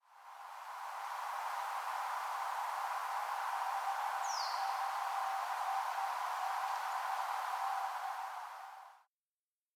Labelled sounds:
Common Reed Bunting (Emberiza schoeniclus)
- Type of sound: nocturnal flight call
- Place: Stockholm, Stockholm Municipality, Stockholms län, Sweden
- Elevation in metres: 40
- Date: 2020-10-12 05:00